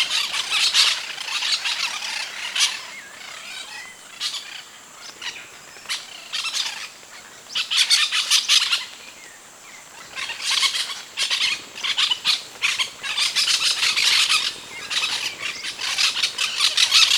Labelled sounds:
Brown-throated Parakeet (Eupsittula pertinax)
- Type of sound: song